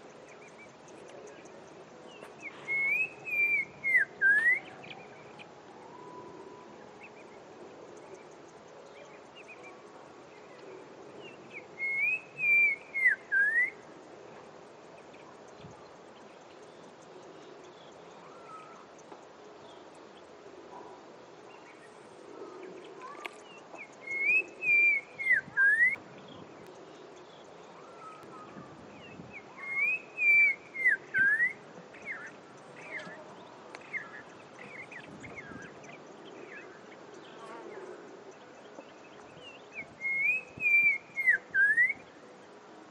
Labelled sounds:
Black-crowned Tchagra (Tchagra senegalus)
- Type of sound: song